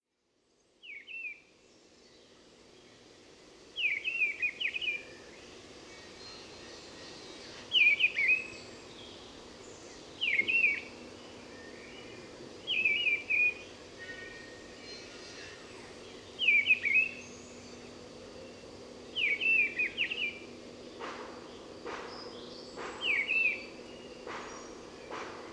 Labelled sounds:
Mistle Thrush (Turdus viscivorus)
- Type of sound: song
- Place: Arrondissement de Rouen (near Jumièges), Seine-Maritime, Normandie, Abbaye de Jumièges, France
- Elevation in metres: 10
- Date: 2022-05-20 15:18
- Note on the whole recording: Tascam DR05X and Dodotronic parabole. Windy afternoon. Thanks to the Abbaye de Jumièges